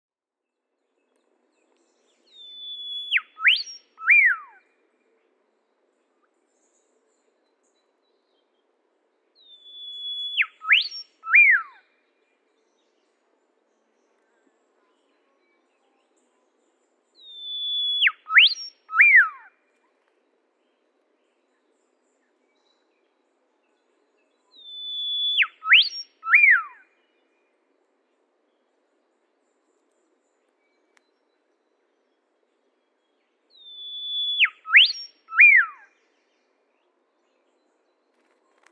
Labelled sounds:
Olive Whistler (Pachycephala olivacea)
- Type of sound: song
- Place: Lune River, Huon Valley Council, Tasmania, Australia
- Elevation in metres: 50
- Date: 2020-11-18 09:00